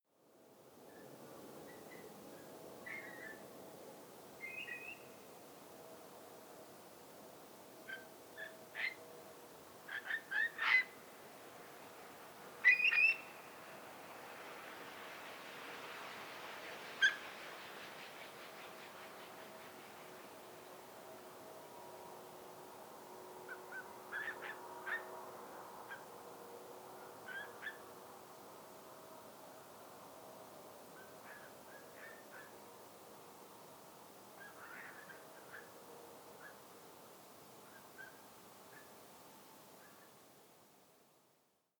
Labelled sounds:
Eurasian Curlew (Numenius arquata)
- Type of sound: flight call
- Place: Arnhem, Arnhem, Gelderland, Netherlands
- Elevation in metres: 10
- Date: 2016-11-23 02:52